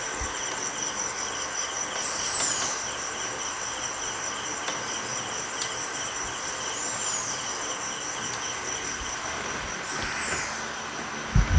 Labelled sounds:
Philippine Scops Owl (Otus megalotis)
- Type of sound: call
- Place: Bacnotan, La Union, Ilocos Region, Philippines
- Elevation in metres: 10
- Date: 2020-06-05 21:00
- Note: residential area with trees in vacant lots